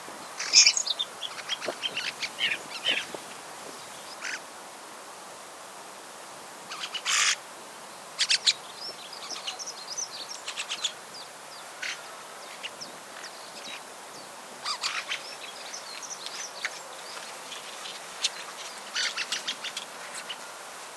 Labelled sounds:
Ring Ouzel (Turdus torquatus)
- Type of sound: alarm call, call, flight call
- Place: Zwevegem, West-Vlaanderen, Vlaanderen, Belgium
- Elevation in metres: 60
- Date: 2016-04-05 09:00
- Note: group of 5 individuals flying over